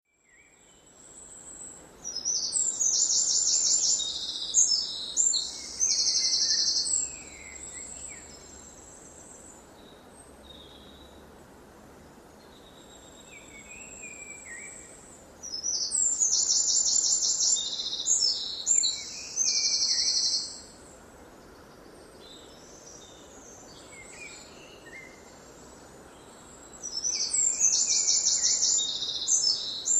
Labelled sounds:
Eurasian Wren (Troglodytes troglodytes)
- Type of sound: song
- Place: Parque do Bom Jesus (near Braga), Braga, Braga, Portugal
- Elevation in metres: 400
- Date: 2020-05-25 10:28